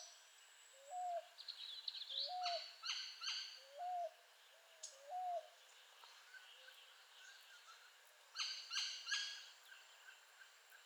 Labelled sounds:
Common Ground Dove (Columbina passerina)
- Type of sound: song